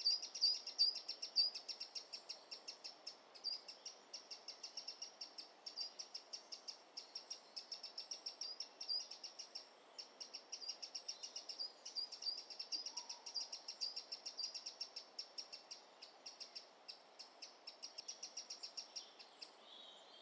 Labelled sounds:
European Robin (Erithacus rubecula)